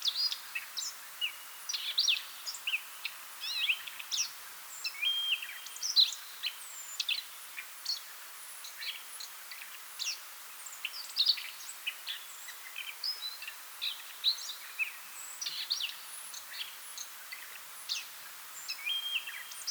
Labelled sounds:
Siberian Rubythroat (Calliope calliope)
- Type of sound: song